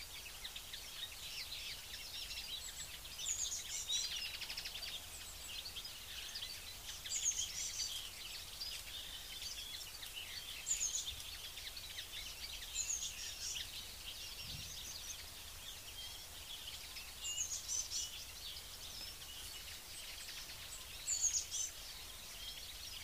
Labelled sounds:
Common Linnet (Linaria cannabina)